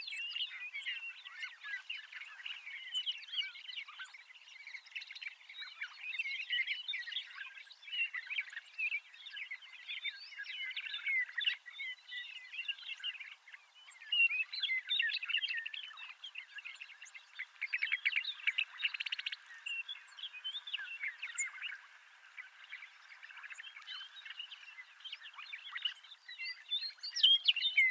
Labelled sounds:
Western Meadowlark (Sturnella neglecta)